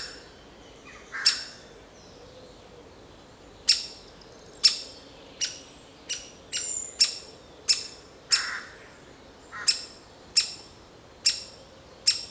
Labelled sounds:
Great Spotted Woodpecker (Dendrocopos major)